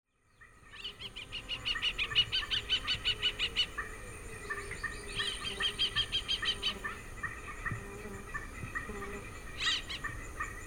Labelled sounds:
Roadside Hawk (Rupornis magnirostris)
- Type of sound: flight call
- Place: Hunucmá, Yucatán, Mexico
- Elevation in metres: 0
- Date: 2021-07-29 09:30